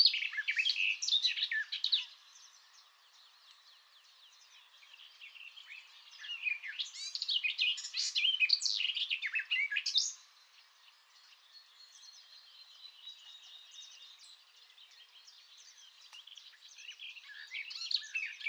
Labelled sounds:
Garden Warbler (Sylvia borin)
- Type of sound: song